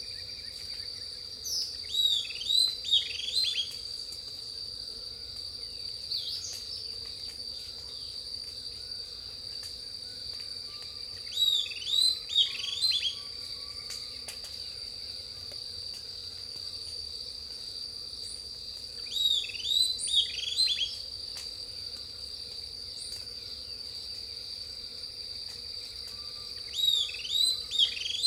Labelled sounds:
Southern Antpipit (Corythopis delalandi)
- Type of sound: song